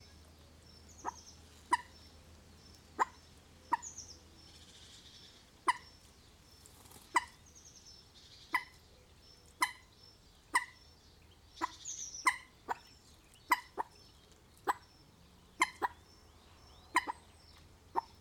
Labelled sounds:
Common Moorhen (Gallinula chloropus)
- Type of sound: call, murmur call pair with young
- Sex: female, male
- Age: adult
- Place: Great Britain (near Hessay), York, England, United Kingdom
- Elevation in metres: 20
- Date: 2020-06-22 10:00
- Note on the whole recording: male call is the lower pitched